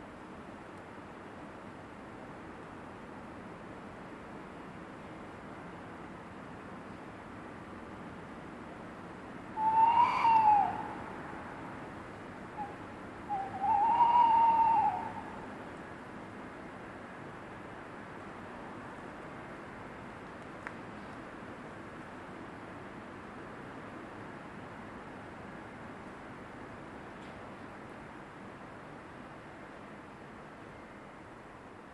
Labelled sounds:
Tawny Owl (Strix aluco)